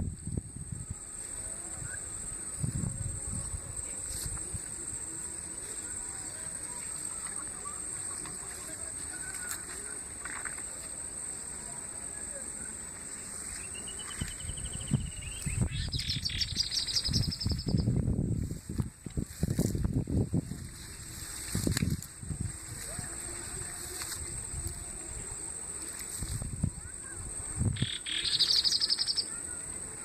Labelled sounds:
Chestnut-capped Babbler (Timalia pileata)
- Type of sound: call